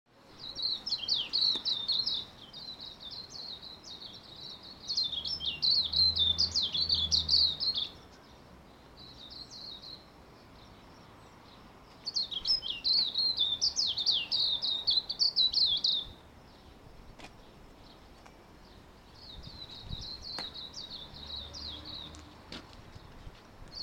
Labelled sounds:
Silvereye (Zosterops lateralis)
- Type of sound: song
- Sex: male
- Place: Auckland, Auckland, Auckland, New Zealand
- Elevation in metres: 50
- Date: 2019-11-06 18:46
- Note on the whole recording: Recorded with mobile phone on suburban street